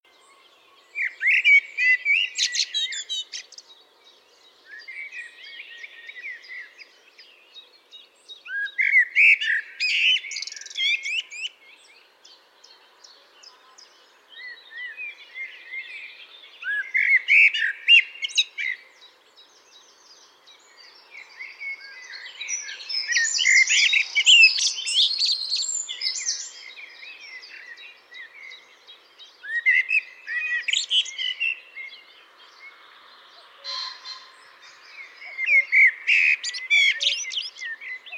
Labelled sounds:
Common Blackbird (Turdus merula)
- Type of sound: song
- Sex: male
- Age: adult
- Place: Geel, Antwerpen, Vlaanderen, Belgium
- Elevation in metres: 20
- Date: 2020-05-03 18:45